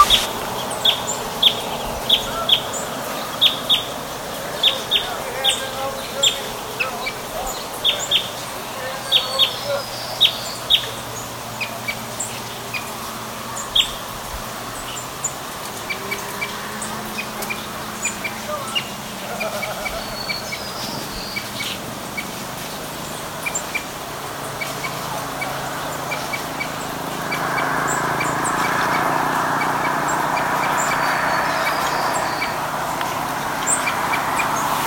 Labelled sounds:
Red Crossbill (Loxia curvirostra)
- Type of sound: call
- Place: Flora May Park, Yarnell, Yavapai County, Arizona, United States
- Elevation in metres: 1400
- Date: 2017-11-14 08:00
- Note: Identified by Mark Young and Tim Spahr as Type 6 (Sierra Madre), which is among farthest northwest recorded for the call type. Same birds as XC399055 and XC399057. Amplification, high pass filter used in Audacity